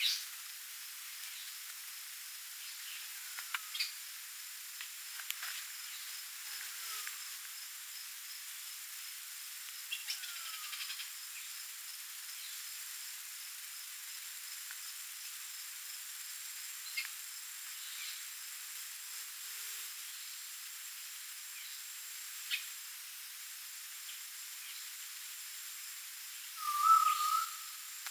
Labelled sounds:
Thicket Tinamou (Crypturellus cinnamomeus)
- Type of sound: call